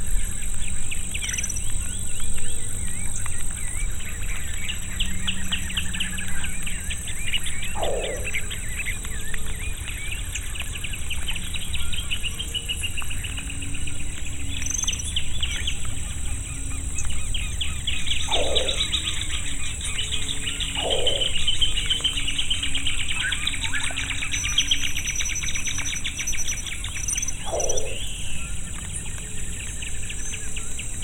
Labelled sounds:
Striated Heron (Butorides striata)
- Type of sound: song